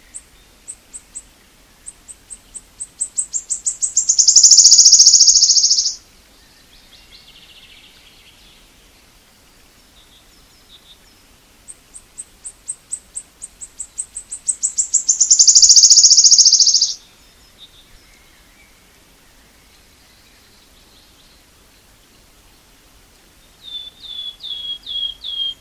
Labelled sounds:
Wood Warbler (Phylloscopus sibilatrix)